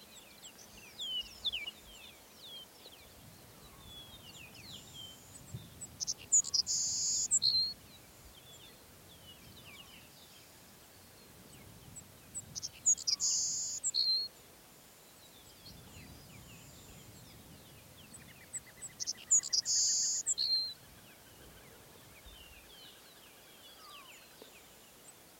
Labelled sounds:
Savannah Sparrow (Passerculus sandwichensis)
- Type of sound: song